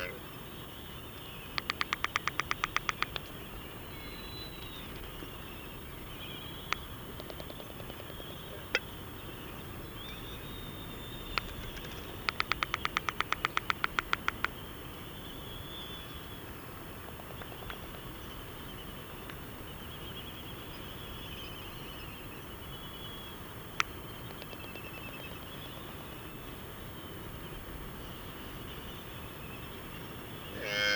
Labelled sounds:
Black-footed Albatross (Phoebastria nigripes)